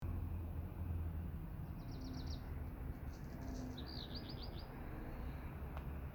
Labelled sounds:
Black Redstart (Phoenicurus ochruros)
- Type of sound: song
- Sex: male
- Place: Mellerud, Mellerud Municipality, Västra Götalands län, Sweden
- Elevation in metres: 60
- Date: 2020-04-23 21:15